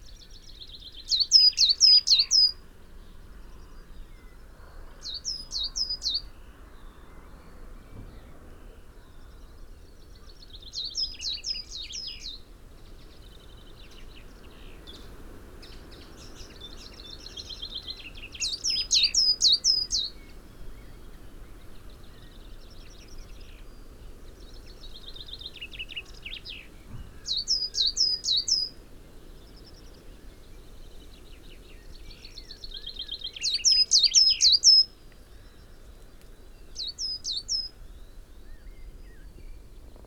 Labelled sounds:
Coal Tit (Periparus ater)
- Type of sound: song